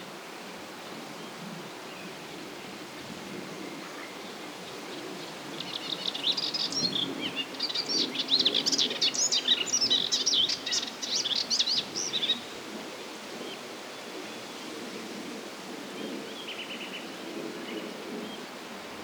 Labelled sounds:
Melodious Warbler (Hippolais polyglotta)
- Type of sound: song